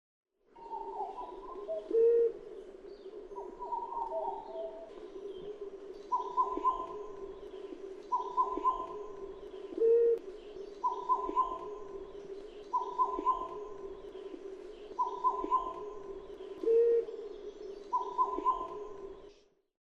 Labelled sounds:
Scaly Ground Roller (Geobiastes squamiger)
- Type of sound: song
- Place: Ranomafana National Park, Fianarantsoa, Madagascar
- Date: 2012-10-20 10:00